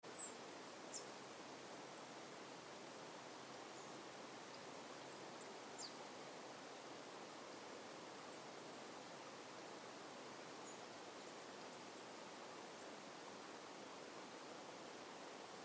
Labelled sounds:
Marsh Tit (Poecile palustris)
- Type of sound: call
- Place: Bobingen / Schwettinger -in Bayern, Germany
- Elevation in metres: 516
- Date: 2018-11-10